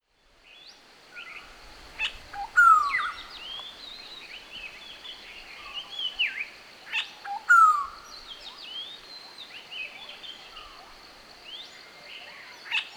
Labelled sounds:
Black-hooded Oriole (Oriolus xanthornus)
- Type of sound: song
- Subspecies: xanthornus
- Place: Thikhong Substation, Thung Yai Naresuan Wildlife Sanctuary, Thailand
- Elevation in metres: 800
- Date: 2017-04-17 08:05
- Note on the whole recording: Oriole was just 10m from microphone in lower/middle-storey